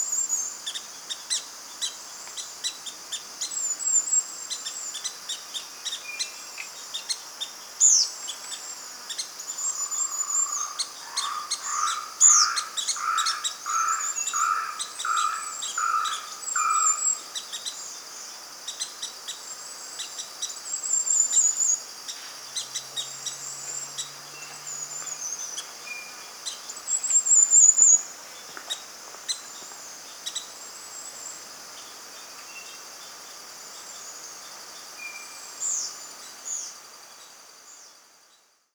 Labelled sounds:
Yellow-breasted Warbler (Phylloscopus montis)
- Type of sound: call